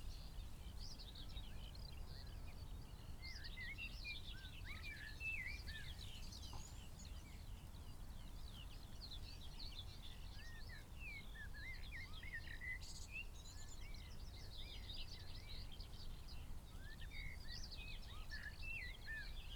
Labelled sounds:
Common Whitethroat (Curruca communis)
- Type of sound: song